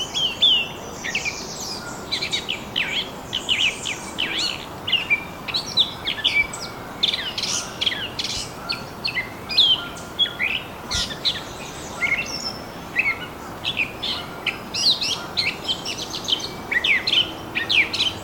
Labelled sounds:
Grey Catbird (Dumetella carolinensis)
- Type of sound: song